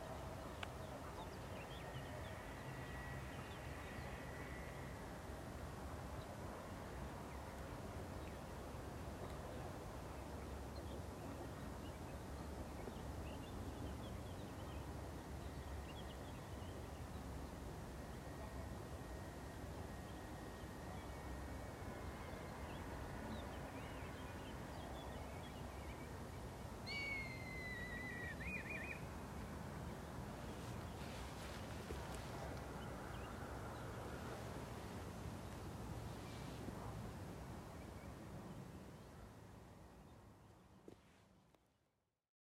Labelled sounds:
Red Kite (Milvus milvus)